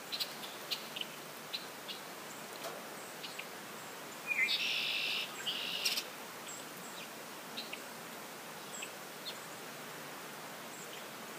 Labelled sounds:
Red-winged Blackbird (Agelaius phoeniceus)
- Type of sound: call, song
- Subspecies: phoeniceus
- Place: Croton Point Park, Croton-on-Hudson, Westchester County, New York, United States
- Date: 2013-03-09 15:00
- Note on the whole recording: A noisy group of birds singing and calling